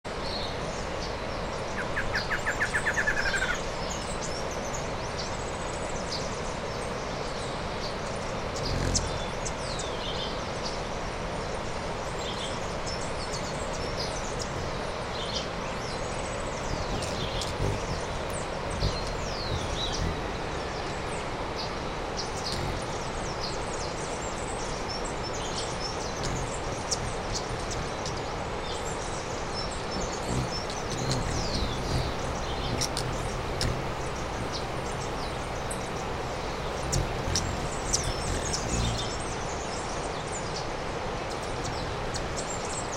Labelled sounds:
Bar-crested Antshrike (Thamnophilus multistriatus)
- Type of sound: song
- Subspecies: multistriatus
- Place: Ibagué, Tolima, Colombia
- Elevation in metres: 1900
- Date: 2017-02-21 06:00
- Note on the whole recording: Various hummingbirds at feeders in the background